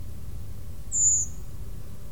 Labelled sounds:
Redwing (Turdus iliacus)
- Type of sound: flight call, nocturnal flight call
- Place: Great Britain (near Hunmanby), North Yorkshire, England, United Kingdom
- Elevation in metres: 60
- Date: 2021-03-30 03:00